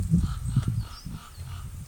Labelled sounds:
Northern Raven (Corvus corax)
- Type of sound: call
- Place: Urzulei, Province of Nuoro, Sardinia, Italy
- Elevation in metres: 340
- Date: 2023-10-13 16:36